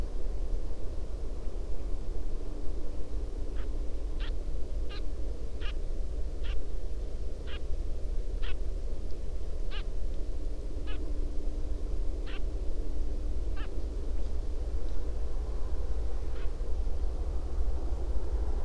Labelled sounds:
Jack Snipe (Lymnocryptes minimus)
- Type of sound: call, flight call
- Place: Tacumshin Lake (East End), County Wexford, Ireland
- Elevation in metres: 0
- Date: 2023-11-25 19:30